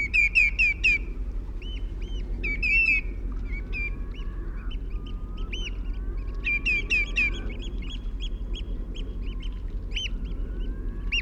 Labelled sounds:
Common Greenshank (Tringa nebularia)
- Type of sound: call